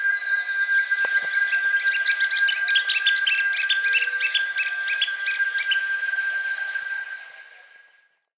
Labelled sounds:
Yellow Tyrannulet (Capsiempis flaveola)
- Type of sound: call, song
- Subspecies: leucophrys
- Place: Mana Dulce, Cundinamarca, Colombia
- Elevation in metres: 380
- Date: 2020-03-05 08:30
- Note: duet, same as XC533983